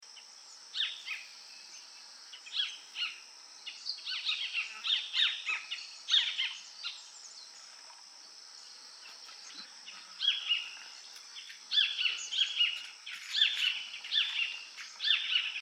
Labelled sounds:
Crested Treeswift (Hemiprocne coronata)
- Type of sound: flight call
- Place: Netravali WLS, South Goa, Goa, India
- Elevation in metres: 80
- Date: 2017-10-29 08:30